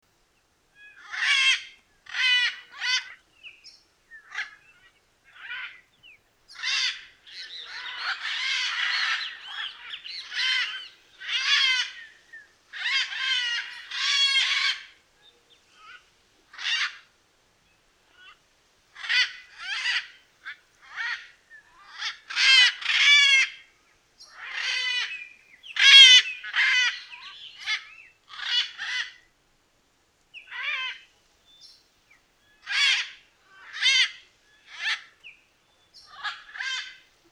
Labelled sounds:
Blue-throated Macaw (Ara glaucogularis)
- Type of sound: call
- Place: Bolivia-, Bolivia
- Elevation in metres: 150
- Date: 2014-09-10 17:30
- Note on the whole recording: natural vocalizations; calls while perched from the same flock as in XC200139